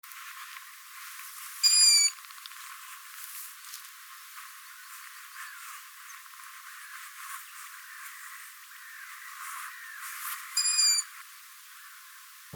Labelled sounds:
Long-eared Owl (Asio otus)
- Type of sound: begging call
- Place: Alatyr, Russian Federation
- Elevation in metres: 80
- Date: 2014-06-19 21:30